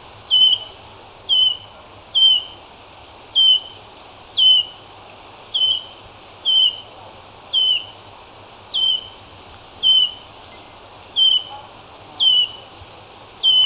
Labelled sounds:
Wood Warbler (Phylloscopus sibilatrix)
- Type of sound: call